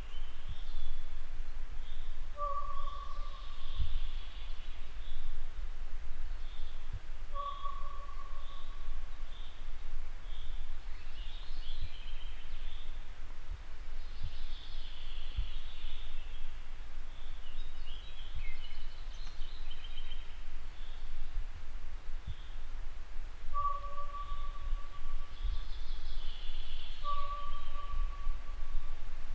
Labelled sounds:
Northern Raven (Corvus corax)
- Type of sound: call